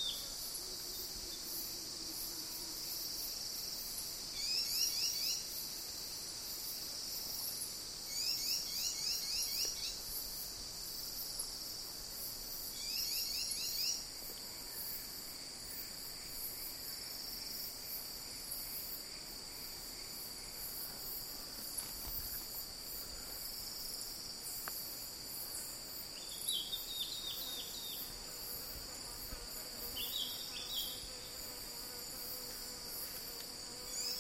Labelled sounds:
Morotai White-eye (Zosterops dehaani)
- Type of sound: song